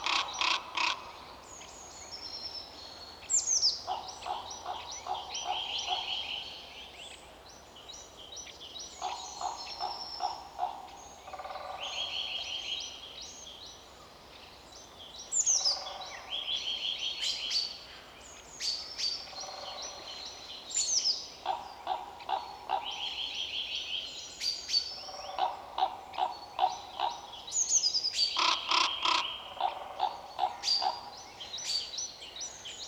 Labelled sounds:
Northern Raven (Corvus corax)